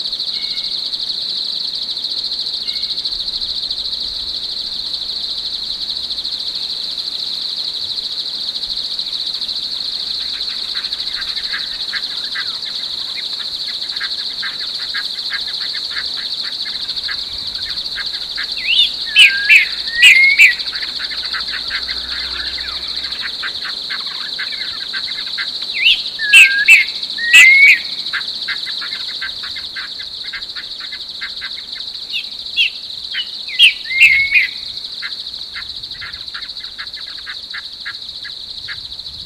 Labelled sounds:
Tanzanian Illadopsis (Illadopsis distans)